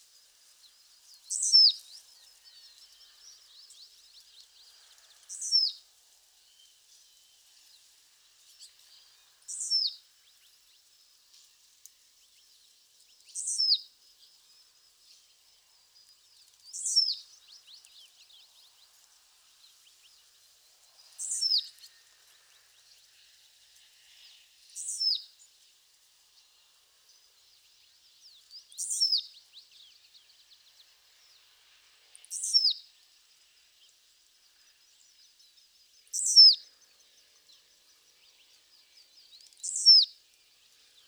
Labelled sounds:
Blue-black Grassquit (Volatinia jacarina)
- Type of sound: song